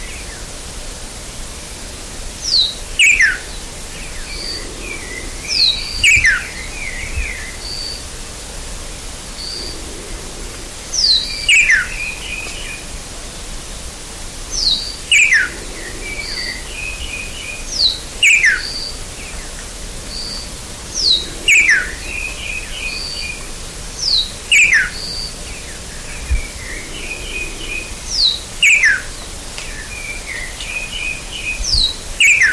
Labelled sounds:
Long-billed Wren (Cantorchilus longirostris)
- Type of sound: call